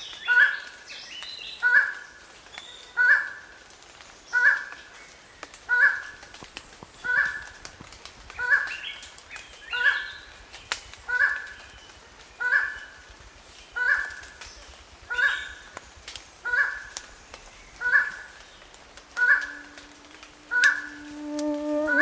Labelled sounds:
Highland Tinamou (Nothocercus bonapartei)
- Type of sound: song